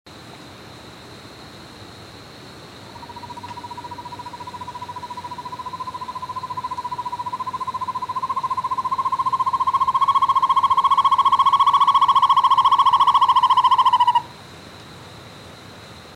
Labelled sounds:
Buff-fronted Owl (Aegolius harrisii)
- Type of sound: song after playback
- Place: Azuay: upper Yunguilla Valley, Ecuador
- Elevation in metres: 1650
- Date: 2000-04-16 18:30
- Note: DVD cut 8, same bird as DVD cuts 2 and 5